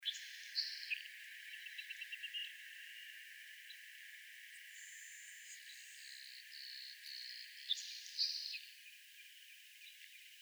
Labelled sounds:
Nelson's Sparrow (Ammospiza nelsoni)
- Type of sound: song
- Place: Rocky View County, Division No. 6, Alberta, Canada
- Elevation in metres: 1300
- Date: 2014-06-08 22:12